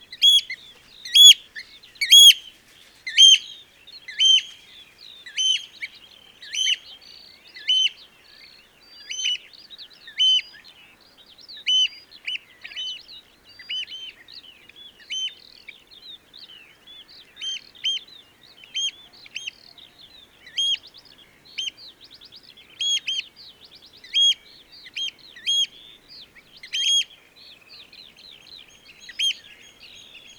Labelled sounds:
Eurasian Oystercatcher (Haematopus ostralegus)